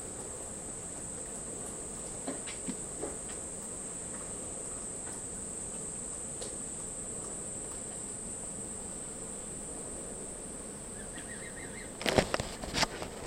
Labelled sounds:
Southern Cassowary (Casuarius casuarius)